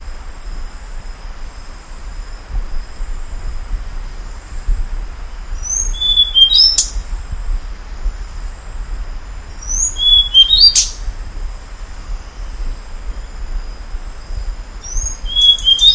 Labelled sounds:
Large Blue Flycatcher (Cyornis magnirostris)
- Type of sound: song
- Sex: male
- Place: Sri Pangnga National Park, Khura Buri District, Phang-nga, Thailand
- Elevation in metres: 280
- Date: 2015-02-11 17:00